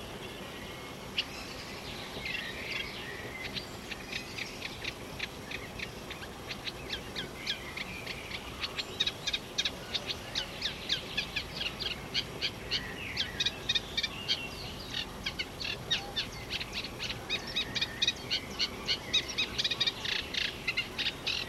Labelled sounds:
Eurasian Reed Warbler (Acrocephalus scirpaceus)
- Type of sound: song